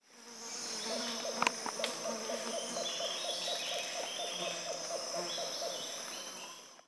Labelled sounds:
Red-crowned Barbet (Psilopogon rafflesii)
- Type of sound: song
- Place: Seribu Riam, Murung Raya, Central Kalimantan, Indonesia
- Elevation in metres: 850
- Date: 2014-02-25 14:30